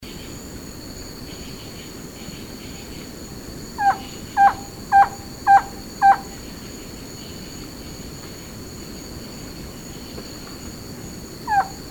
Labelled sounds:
White-lored Antpitta (Hylopezus fulviventris)
- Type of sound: song
- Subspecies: fulviventris
- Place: Napo: 1 km S Puerto Napo, Ecuador
- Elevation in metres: 443
- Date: 1990-12-15